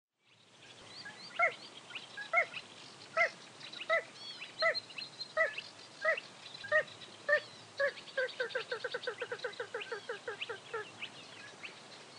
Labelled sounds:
Little Crake (Zapornia parva)
- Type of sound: song
- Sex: male
- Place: Hjälstaviken, Uppland, Sweden
- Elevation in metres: 0
- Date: 2013-05-27 22:45
- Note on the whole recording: Same bird on XC135338 - XC135340, with a second bird in the background (that bird is in the foreground on XC135341 - XC135342)